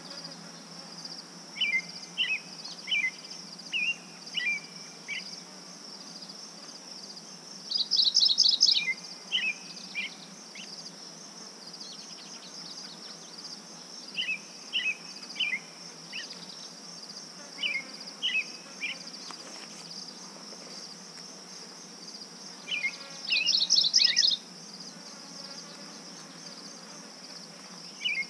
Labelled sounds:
MacGillivray's Warbler (Geothlypis tolmiei)
- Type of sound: song